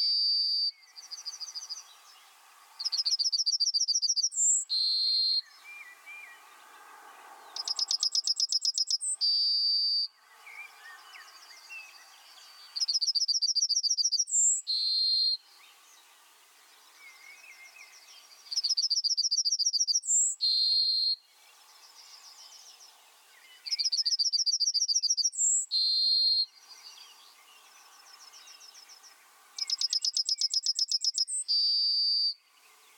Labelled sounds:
Yellowhammer (Emberiza citrinella)
- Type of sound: song